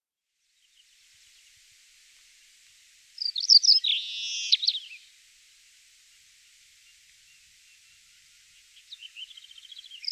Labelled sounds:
Paramo Pipit (Anthus bogotensis)
- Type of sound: song
- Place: Junin Lake, Junín, Peru
- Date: 2008-08-01 06:45
- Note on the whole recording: ID certainty 70%. Based on song this seems to be Paramo Pipit, although habitat would be rather for Short-billed Pipit.(Archiv. tape 535 side A track 28 seq. A)